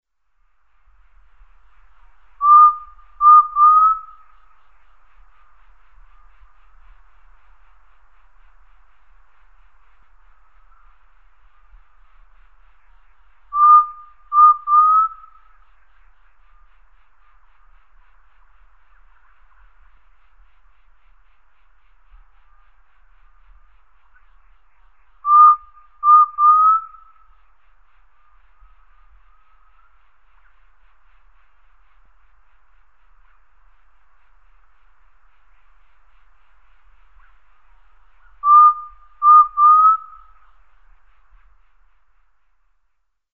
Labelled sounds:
Undulated Tinamou (Crypturellus undulatus)
- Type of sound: song
- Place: Ruta Transpantaneira, Puerto Jofre, MT, Brazil
- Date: 1990-11-16